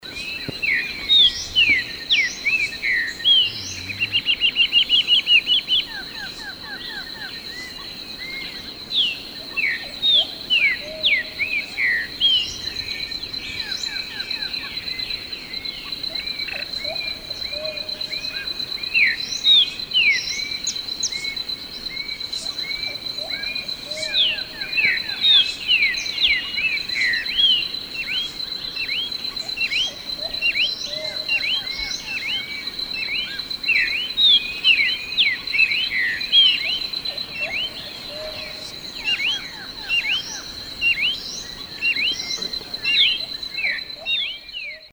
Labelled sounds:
Green-backed Becard (Pachyramphus viridis)
- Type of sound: call, song
- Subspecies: viridis
- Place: Brazil Reserva Biológica A. Ruschi, ES, Brazil
- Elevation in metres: 750
- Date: 1998-10-27 06:20